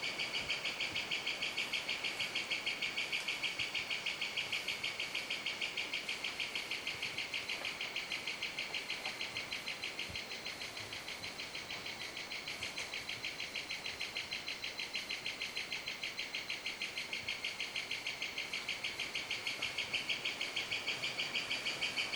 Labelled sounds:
Tawny-winged Woodcreeper (Dendrocincla anabatina)
- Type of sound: song